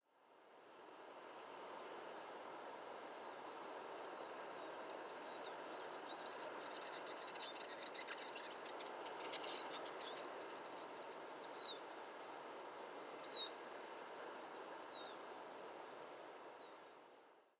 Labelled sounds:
Eurasian Siskin (Spinus spinus)
- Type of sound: call, flight call
- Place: Landsort, Nynäshamn Municipality, Stockholms län, Sweden
- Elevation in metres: 10
- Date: 2022-10-02 07:00
- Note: Flight calls from migrating birds